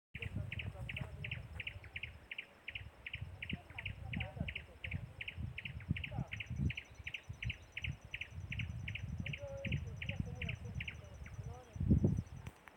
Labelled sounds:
Yellow-breasted Apalis (Apalis flavida)
- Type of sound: song
- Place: oljoro arusha, Tanzania
- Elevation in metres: 1000
- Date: 2020-02-14 15:00